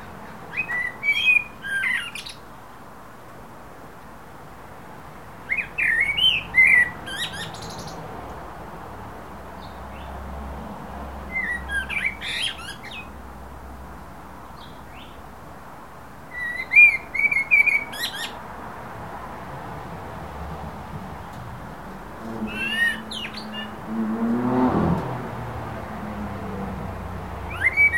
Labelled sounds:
Common Blackbird (Turdus merula)
- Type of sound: song